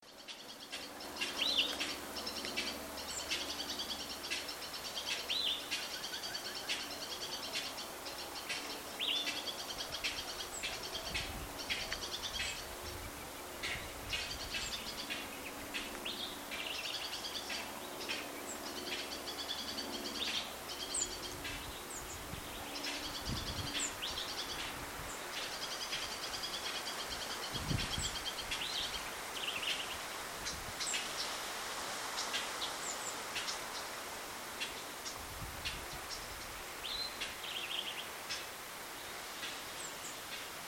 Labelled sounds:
African Finfoot (Podica senegalensis)
- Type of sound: call
- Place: Shaw Park, Bathurst District, Eastern Cape, South Africa
- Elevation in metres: 70
- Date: 2022-04-30 08:40
- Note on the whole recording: Calling from a stream running almost alongside, but some distance from a dirt road, with lots of dense bush in between, which made a closer approach difficult. Also interferance from an overhead aircraft, calling Grey Sunbird and some gusts of wind